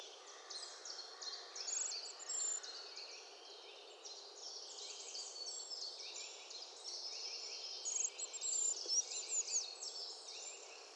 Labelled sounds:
Eurasian Treecreeper (Certhia familiaris)
- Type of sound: subsong
- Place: Arrondissement d'Argentan (near La Ferté-Macé), Orne, Normandy, France
- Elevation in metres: 200
- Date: 2024-03-20 10:35